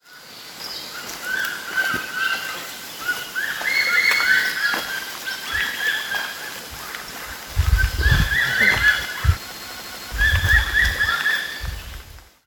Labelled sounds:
Bushy-crested Hornbill (Anorrhinus galeritus)
- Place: Sri Phang Nga National Park, Thailand
- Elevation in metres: 50
- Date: 2023-01-27 08:00